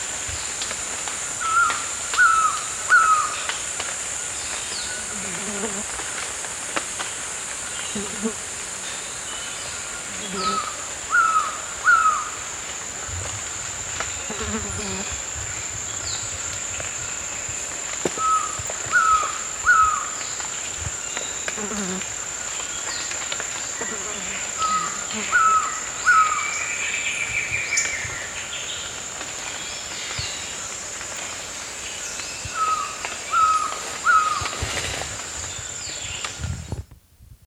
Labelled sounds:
Black-throated Trogon (Trogon rufus)
- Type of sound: song